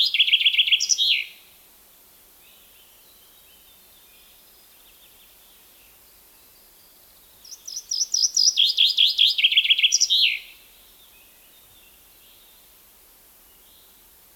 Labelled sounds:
Common Chaffinch (Fringilla coelebs)
- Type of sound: song